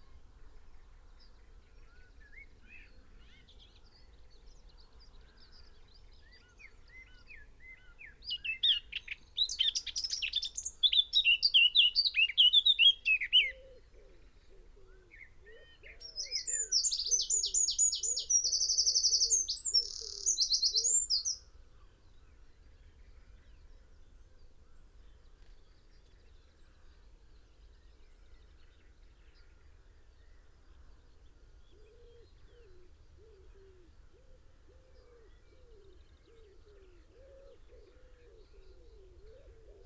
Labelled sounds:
Eurasian Blackcap (Sylvia atricapilla)
- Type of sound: song